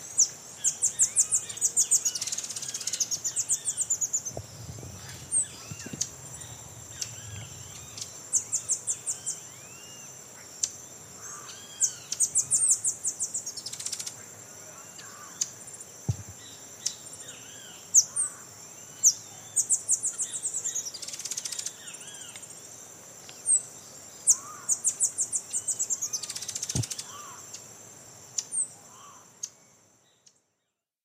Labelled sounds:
Yellow-backed Tanager (Hemithraupis flavicollis)
- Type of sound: call, song
- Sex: male
- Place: Reserva Ecológica de Guapi Açu (REGUA), RJ, Brazil
- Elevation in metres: 30
- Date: 2015-10-13 16:10